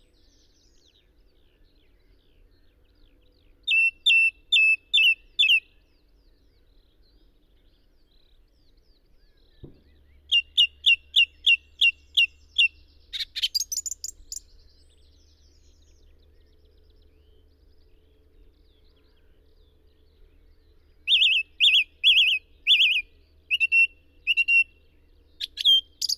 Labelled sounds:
Song Thrush (Turdus philomelos)
- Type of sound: song